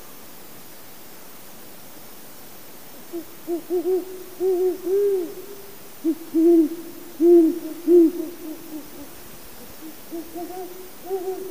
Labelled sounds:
Great Horned Owl (Bubo virginianus)